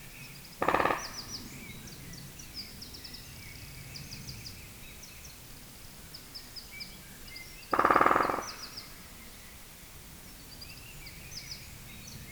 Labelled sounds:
Great Spotted Woodpecker (Dendrocopos major)
- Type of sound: drumming